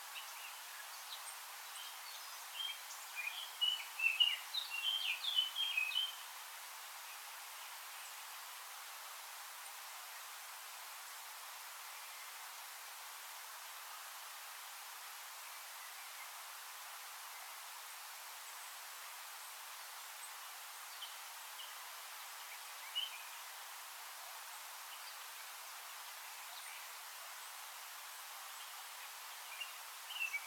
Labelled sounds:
Eurasian Blackcap (Sylvia atricapilla)
- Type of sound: song